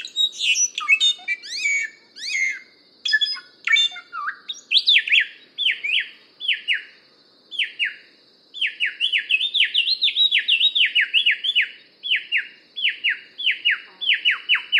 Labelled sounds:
Bare-throated Whistler (Pachycephala nudigula)
- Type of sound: song